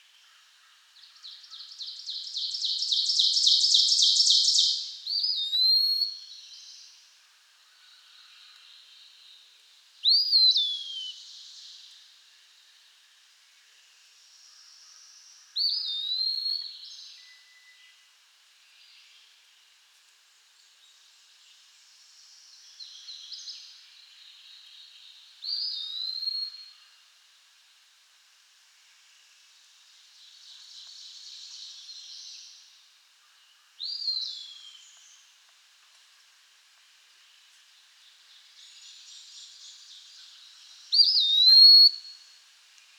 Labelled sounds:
Eastern Wood Pewee (Contopus virens)
- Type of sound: song